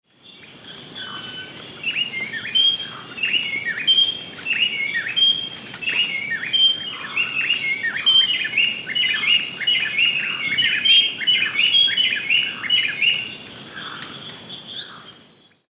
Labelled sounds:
Grey-breasted Wood Wren (Henicorhina leucophrys)
- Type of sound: song
- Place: Pichincha: ridge between Río Mindo and Río Nambillo, 3 km SE Mindo, Ecuador
- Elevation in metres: 1600
- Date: 1995-12-04